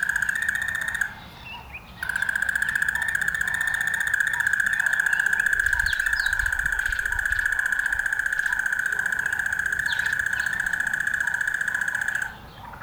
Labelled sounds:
Crested Barbet (Trachyphonus vaillantii)
- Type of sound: call